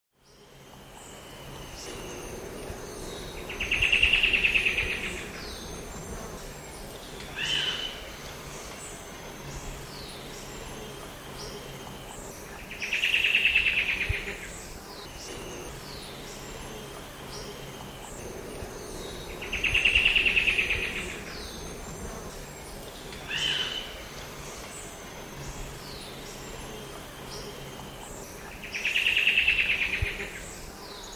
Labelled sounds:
Roraiman Antwren (Herpsilochmus roraimae)
- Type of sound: call
- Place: La Escalera, Bolívar, Venezuela
- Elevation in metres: 1400
- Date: 2015-02-09 17:00